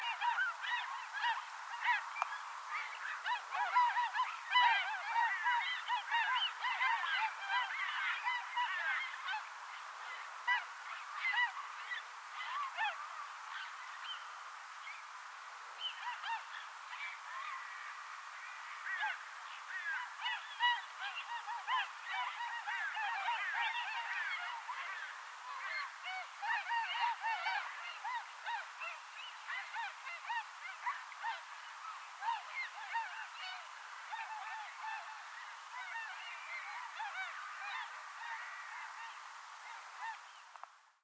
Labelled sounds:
Tundra Swan (Cygnus columbianus)
- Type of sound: flight call
- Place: Landhorst, Sint Anthonis, North Brabant, Netherlands
- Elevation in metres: 20
- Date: 2014-01-10 11:00
- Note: Group of 45 birds, including few young birds